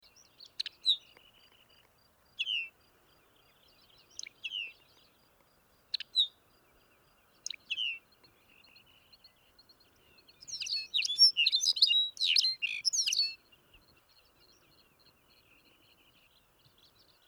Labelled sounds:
Lapland Longspur (Calcarius lapponicus)
- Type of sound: song
- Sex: male
- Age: adult
- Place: Folldal kommune, Innlandet, Norway
- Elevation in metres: 1000
- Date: 2021-06-05 08:45